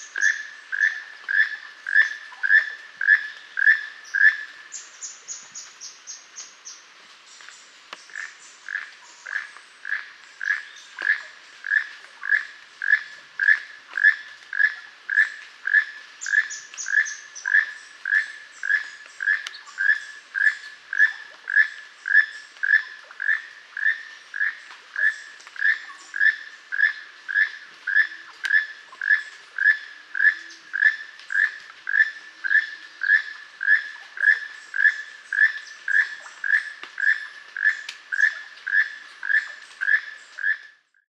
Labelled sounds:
Keel-billed Toucan (Ramphastos sulfuratus)